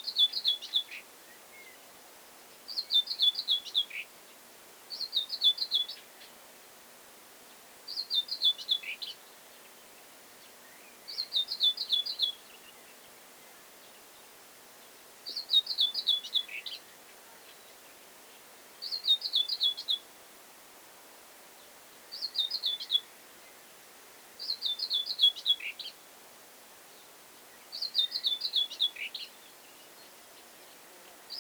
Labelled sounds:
Common Whitethroat (Curruca communis)
- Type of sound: song